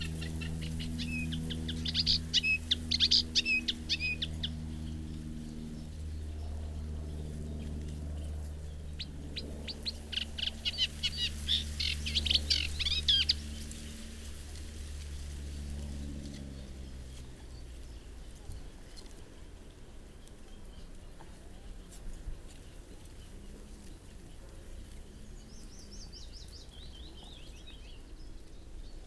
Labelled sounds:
Eurasian Reed Warbler (Acrocephalus scirpaceus)
- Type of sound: song
- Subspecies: scirpaceus
- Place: Mendip District(near Meare), Somerset, England, United Kingdom
- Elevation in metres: 0
- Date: 2019-04-28 10:41